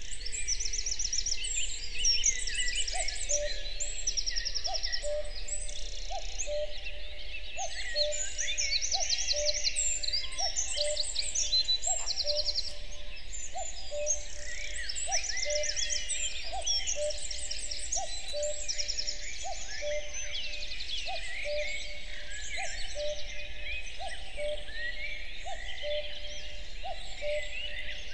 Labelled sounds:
Common Cuckoo (Cuculus canorus)
- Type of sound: song